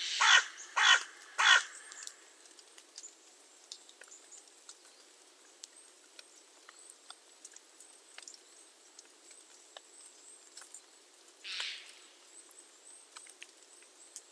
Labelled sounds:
Hooded Crow (Corvus cornix)
- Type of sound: call